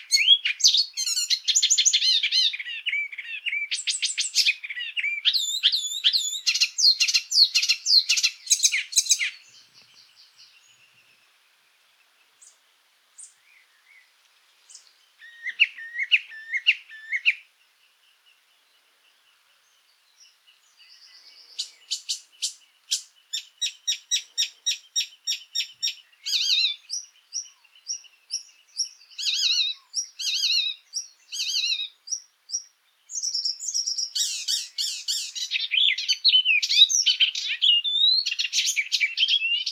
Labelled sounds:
Icterine Warbler (Hippolais icterina)
- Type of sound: song